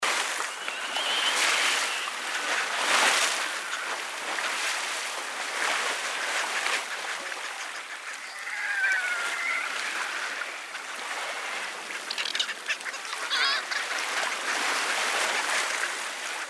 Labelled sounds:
Northern Giant Petrel (Macronectes halli)
- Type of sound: call
- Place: South Bay, approx 7 km S, near Kaikoura, South Island, New Zealand
- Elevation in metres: -30
- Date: 2015-11-20 10:00
- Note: Aggressive vocalizations (the rasps) from several birds as they squabbled chum bait dragging behind boat. Wave noise. The longer rasps were usually given as a new bird flew in and landed, adopting a hunched posture with neck extended and wings well out to sides